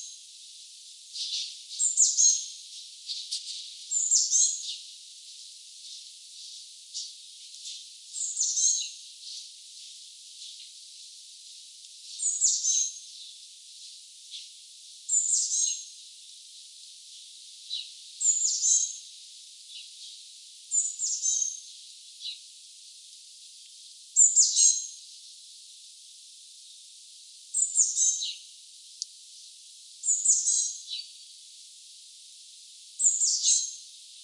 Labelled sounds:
Eurasian Blue Tit (Cyanistes caeruleus)
- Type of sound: call